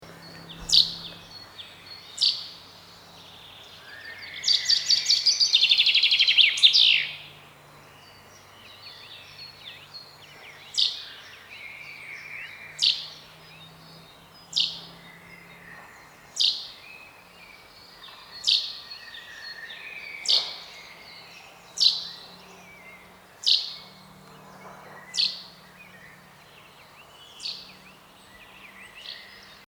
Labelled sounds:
Common Chaffinch (Fringilla coelebs)
- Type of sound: call, song
- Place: Walheim, Baden-Württemberg, Germany
- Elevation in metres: 240
- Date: 2014-04-11 18:15
- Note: Spring call / Frühlingsruf